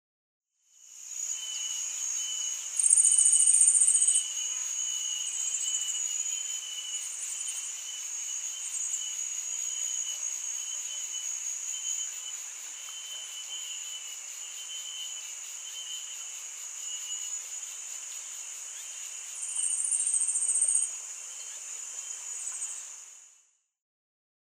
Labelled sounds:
Yellow-faced Grassquit (Tiaris olivaceus)
- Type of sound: song
- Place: Reserva Natural la Primavera, Ibagué, Tolima, Colombia
- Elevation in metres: 1100
- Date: 2017-06-09 10:46